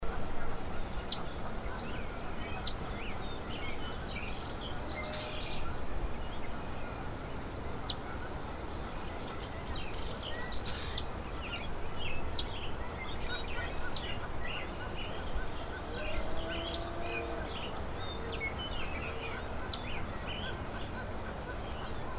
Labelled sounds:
American Yellow Warbler (Setophaga aestiva)
- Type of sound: call
- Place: White Rocks/Dry Creek Trail Area, Boulder County, Colorado, United States
- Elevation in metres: 1500
- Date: 2015-05-31 05:48
- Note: Typical calls from bird moving around in cottonwoods midstory on island amid flowing Boulder Creek